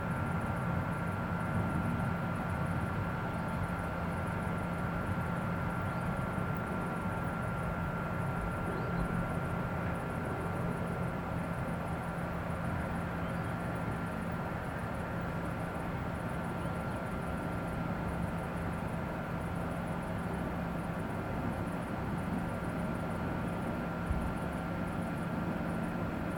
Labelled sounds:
Caspian Tern (Hydroprogne caspia)
- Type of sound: begging call, flight call, nocturnal flight call
- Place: Mecklenburg-Vorpommern (near Greifswald), Mecklenburg-Vorpommern, Germany
- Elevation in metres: 0
- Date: 2018-08-22 23:00